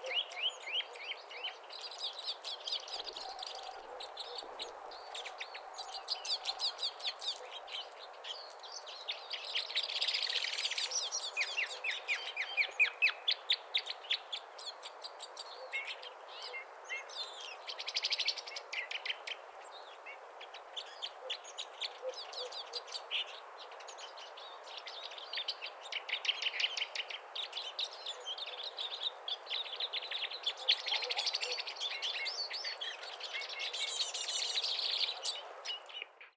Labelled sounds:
Two-barred Crossbill (Loxia leucoptera)
- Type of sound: song